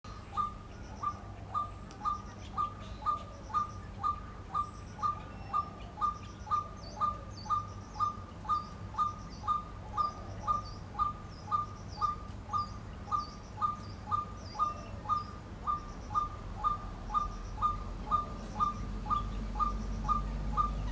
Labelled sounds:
White-breasted Waterhen (Amaurornis phoenicurus)
- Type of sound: call
- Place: Dongdaiqiao Reservior, Xiamen, Fujian, China
- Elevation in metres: 10
- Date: 2021-08-26 9:39